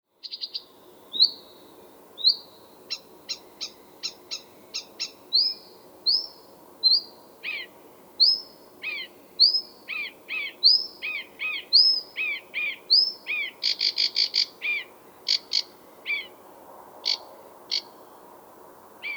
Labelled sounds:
Sedge Warbler (Acrocephalus schoenobaenus)
- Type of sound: song, sounds from a roe-deer
- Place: Elverum, Hedmark, Norway
- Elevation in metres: 200
- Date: 2013-06-04 00:30